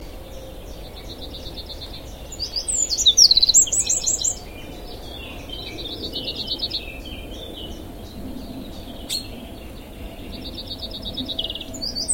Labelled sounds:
Eurasian Wren (Troglodytes troglodytes)
- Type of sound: song
- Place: Kijfhoek, Meijendel, Zuid-Holland, Netherlands
- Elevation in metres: 0
- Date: 2012-05-20 10:00
- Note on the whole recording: with loud calls of Chaffinch female